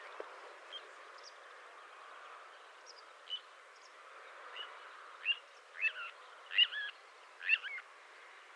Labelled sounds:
Little Ringed Plover (Charadrius dubius)
- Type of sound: call, song
- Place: Senlisse, Yvelines, Île-de-France, France
- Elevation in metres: 180
- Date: 2015-05-25 07:30
- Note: Coming to a halt, next to stagnant pool